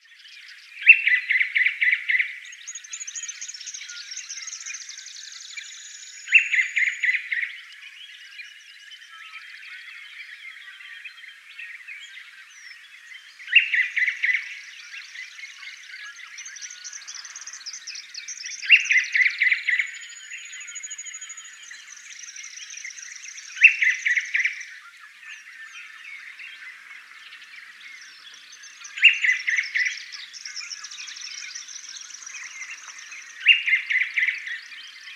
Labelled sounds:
Hooded Robin (Melanodryas cucullata)
- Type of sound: song
- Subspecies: cucullata
- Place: Bowra Station, near Cunnamulla, Queensland, Australia
- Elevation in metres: 200
- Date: 2015-10-15 06:30